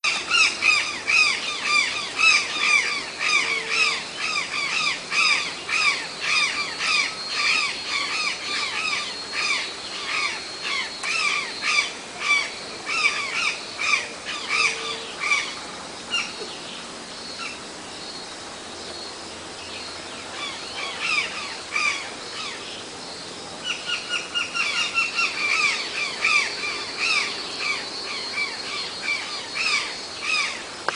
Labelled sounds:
Azure Jay (Cyanocorax caeruleus)
- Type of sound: song
- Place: Praia Grande, Santa Catarina, Brazil
- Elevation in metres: 800
- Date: 2011-11-24 07:06